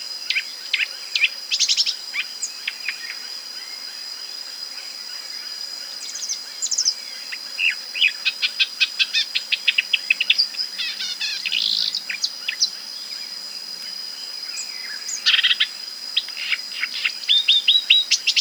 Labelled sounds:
Marsh Warbler (Acrocephalus palustris)
- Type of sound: song